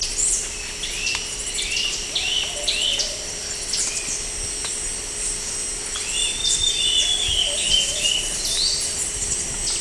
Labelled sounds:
Zimmer's Flatbill (Tolmomyias assimilis)
- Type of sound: song
- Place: Noel Kempff Mercado National Park, Los Fierros, Bolivia
- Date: 2002-11-23 06:23
- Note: in mid-story-canopy flock. Habitat: Evergreen lowland forest, Terra firme forest. Ref: NKM10B82